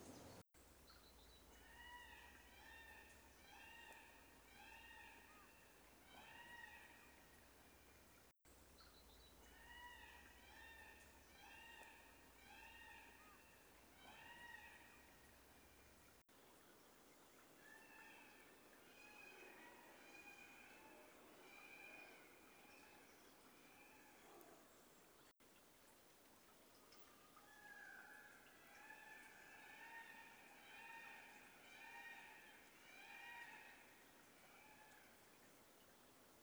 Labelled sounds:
Indian Peafowl (Pavo cristatus)